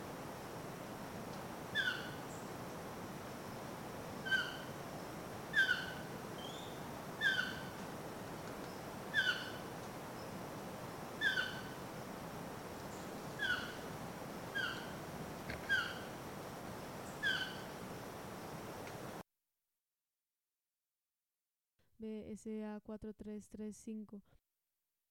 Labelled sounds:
Yellow-throated Toucan (Ramphastos ambiguus)
- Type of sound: song